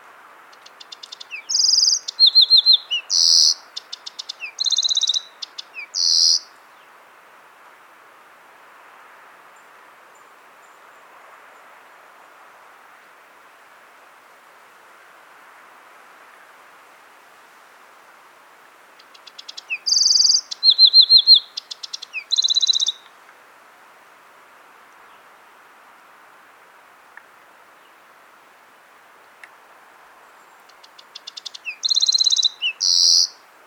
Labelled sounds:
Grass Wren (Cistothorus platensis)
- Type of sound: song